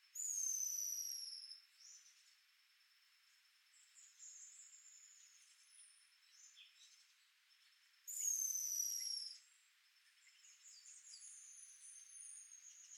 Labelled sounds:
White-whiskered Puffbird (Malacoptila panamensis)
- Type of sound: song